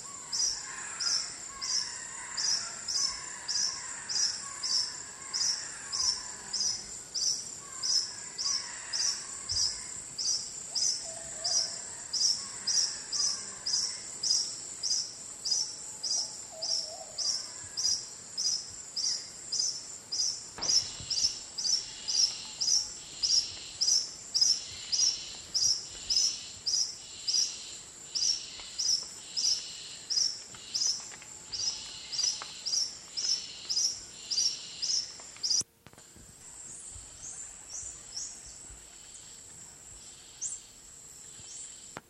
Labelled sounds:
Great-billed Hermit (Phaethornis malaris)
- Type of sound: song